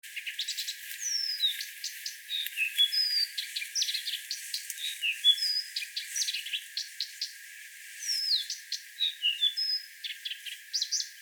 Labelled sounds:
Blyth's Reed Warbler (Acrocephalus dumetorum)
- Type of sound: song
- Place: Cheboksary, gorod Cheboksary, Республика Чувашская - Чувашия, Russian Federation
- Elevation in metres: 190
- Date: 2014-08-02 11:00